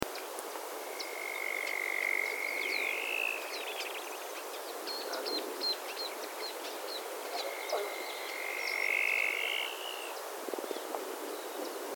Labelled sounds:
Stripe-headed Antpitta (Grallaria andicolus)
- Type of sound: song
- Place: Concepcion, Junín, Peru
- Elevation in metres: 3800
- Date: 2013-10-06 08:37
- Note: Always far away. Highpass 250Hz, volume up